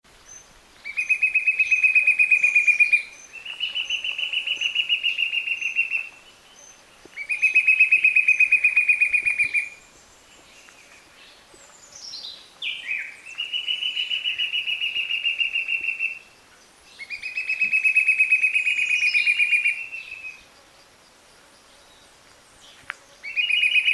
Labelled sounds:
Western Fire-eye (Pyriglena maura)
- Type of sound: song
- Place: Colibri Trail, Rio Ayampe Reserve, Manabí Province, Ecuador
- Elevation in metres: 30
- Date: 2017-12-10 09:00
- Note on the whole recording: About 20ft away in viny tangle on edge of dry forest. Not sure if this is two birds countersinging or a male and female pair dueting